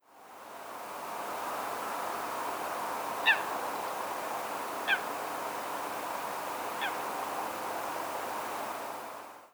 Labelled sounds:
Eurasian Coot (Fulica atra)
- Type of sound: nocturnal flight call
- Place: Tartu, Tartu City, Tartu maakond, Estonia
- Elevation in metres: 70
- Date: 2022-04-12 00:00